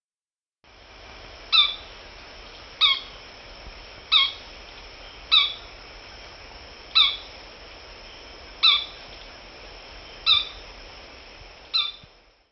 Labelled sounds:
Saffron-crested Tyrant-Manakin (Neopelma chrysocephalum)
- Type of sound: call
- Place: BDFFP, Amazonas state, Brazil
- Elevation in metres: 110